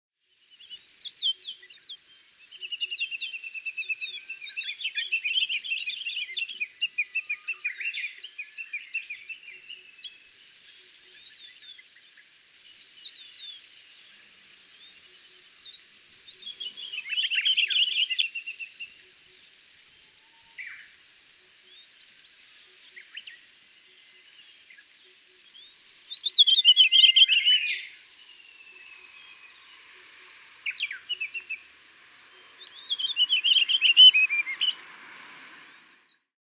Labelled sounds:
Pine Grosbeak (Pinicola enucleator)
- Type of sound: call, song
- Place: Rausu pass, Hokkaido, Japan
- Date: 2015-06-04 7:30